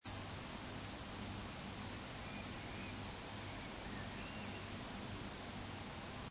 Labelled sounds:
Common Blackbird (Turdus merula)
- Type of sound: dawn song, song
- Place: Edinburgh, Edinburgh, Scotland, United Kingdom
- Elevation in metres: 80
- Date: 2022-03-03 04:50
- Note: Blackbird several minutes before astronomical sunrise. AudioMoth on a windowsill, downtown Edinburgh